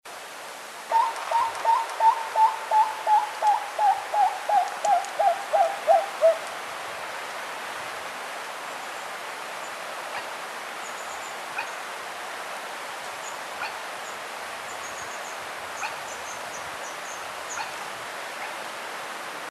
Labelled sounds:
Black-throated Huet-huet (Pteroptochos tarnii)
- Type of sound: call, song
- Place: Laguna Rosada, Parque Nacional Lanín, San Martín de Los Andes, Neuquén, Argentina
- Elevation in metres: 970
- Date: 2018-07-19 18:00
- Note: DCB 749-9